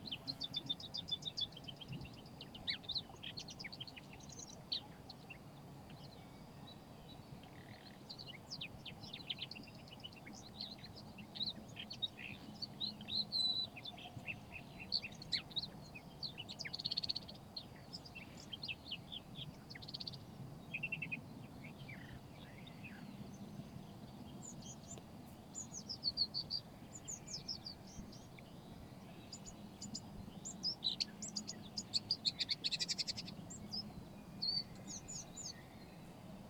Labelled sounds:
Red-backed Shrike (Lanius collurio)
- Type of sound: song
- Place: Teltow-Fläming (near Trebbin), Brandenburg, Germany
- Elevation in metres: 40
- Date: 2017-05-22 09:43